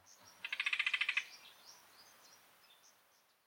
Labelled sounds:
Yellow-crowned Gonolek (Laniarius barbarus)
- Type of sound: call
- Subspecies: barbarus
- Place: Guereo, Thiès, Senegal
- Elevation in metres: 0
- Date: 2016-05-15 08:00